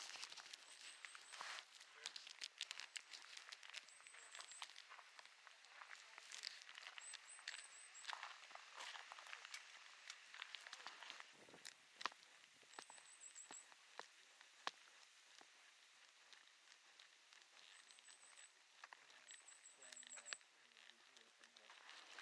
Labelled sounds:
Goldcrest (Regulus regulus)
- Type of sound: call
- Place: Wallnau Waterfowl Reserve - Fehmarn, Schleswig-Holstein, Germany
- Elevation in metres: 4
- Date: 2016-09-18 12:40
- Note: Calls from one bird in conifers along the nature trail. Recording filtered for clarity. Some human voices spliced out